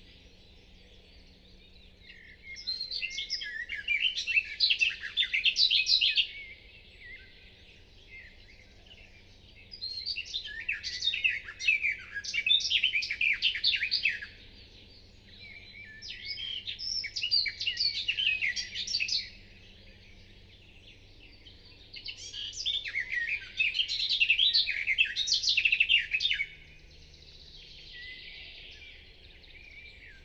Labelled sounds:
Garden Warbler (Sylvia borin)
- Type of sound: song